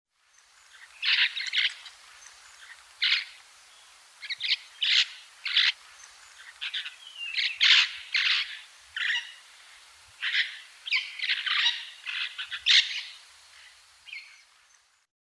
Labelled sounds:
Red-billed Parrot (Pionus sordidus)
- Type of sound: flight call, flight calls
- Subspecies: corallinus
- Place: Napo: 'Cabañas San Isidro', 1-2 km SW Cosanga, Ecuador
- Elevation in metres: 1900